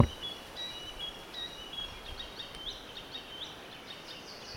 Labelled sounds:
Green Sandpiper (Tringa ochropus)
- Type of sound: call, flight call, song
- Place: Gmina Białowieża, Hajnówka County, Podlaskie Voivodeship, Poland
- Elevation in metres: 170
- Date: 2019-05-27 12:30
- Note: Wet forest